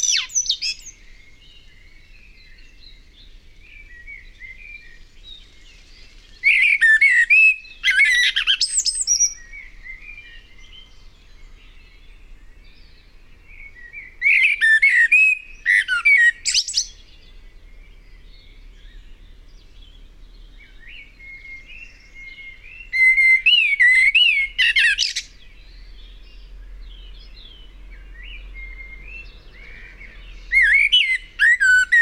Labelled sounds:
Common Blackbird (Turdus merula)
- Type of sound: song